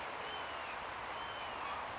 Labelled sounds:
Redwing (Turdus iliacus)
- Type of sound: flight call
- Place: Bernissart, Hainaut, Wallonie, Belgium
- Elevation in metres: 20
- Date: 2021-01-27 16:00
- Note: Grove near a reed bed. Recording equipment: AudioMoth v1.1.0 Editing: +6 dB, HP Filter 1000Hz, -6dB